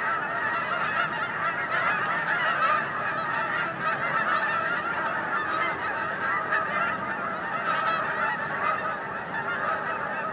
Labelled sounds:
Canada Goose (Branta canadensis)
- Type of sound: flight call